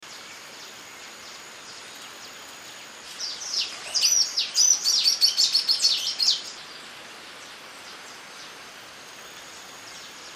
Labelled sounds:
Social Flycatcher (Myiozetetes similis)
- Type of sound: song
- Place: Viçosa, Minas Gerais, Brazil
- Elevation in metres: 800
- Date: 2013-01-05 10:00